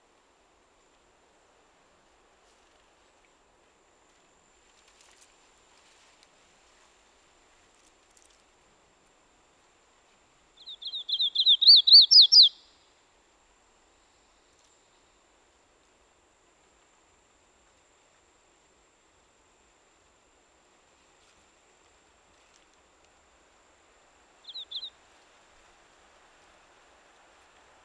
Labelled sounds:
Bahama Warbler (Setophaga flavescens)
- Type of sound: song